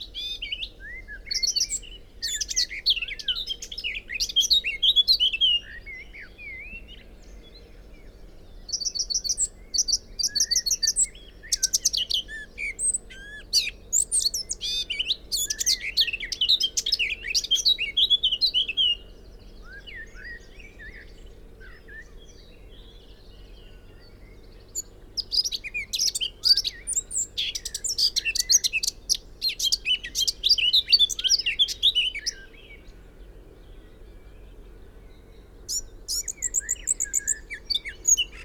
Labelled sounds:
Eurasian Blackcap (Sylvia atricapilla)
- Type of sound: song
- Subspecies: atricapilla
- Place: Ryedale District (near West Lutton), North Yorkshire, England, United Kingdom
- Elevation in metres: 100
- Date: 2018-05-05 07:05